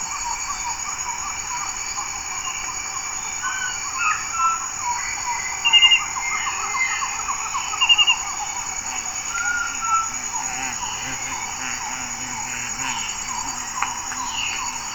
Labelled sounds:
Large-headed Flatbill (Ramphotrigon megacephalum)
- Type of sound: song